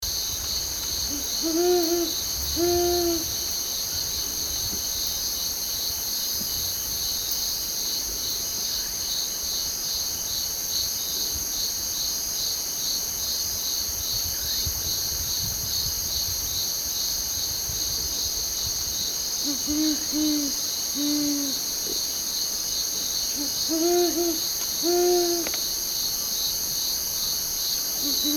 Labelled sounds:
Great Horned Owl (Bubo virginianus)
- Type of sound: song
- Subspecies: nacurutu
- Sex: female, male
- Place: Ángel Sandoval, Santa Cruz Department, Bolivia
- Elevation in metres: 100
- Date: 2017-09-02 03:00